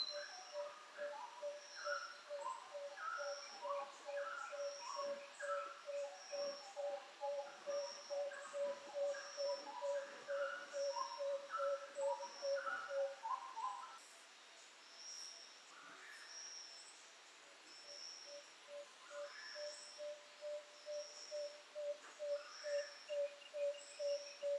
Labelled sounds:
Tawny-bellied Screech Owl (Megascops watsonii)
- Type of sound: song